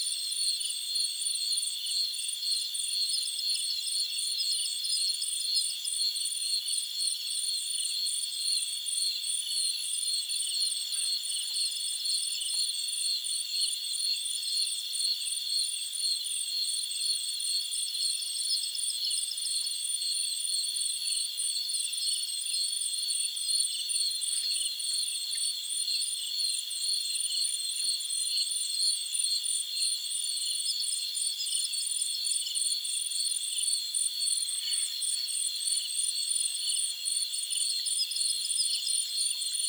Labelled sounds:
Standard-winged Nightjar (Caprimulgus longipennis)
- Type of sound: call, song
- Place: Bugungu Airstrip, Murchinson Falls National Park, Uganda
- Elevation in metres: 750
- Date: 2015-03-10 21:16